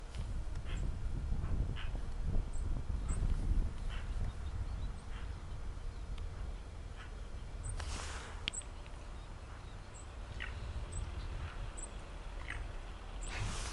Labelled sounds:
Eurasian Nuthatch (Sitta europaea)
- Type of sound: call
- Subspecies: caesia
- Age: adult
- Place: Tifanet. Fabryka ruchu. Bułka A. (near Kęty), Powiat oświęcimski, Małopolskie, Poland
- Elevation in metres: 280
- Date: 2022-01-07 12:35